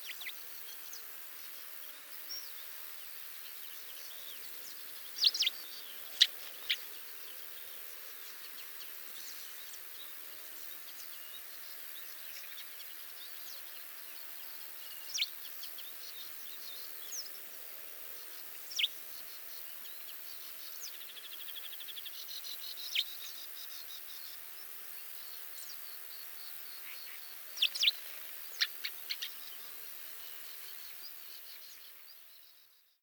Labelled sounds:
Eurasian Tree Sparrow (Passer montanus)
- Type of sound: call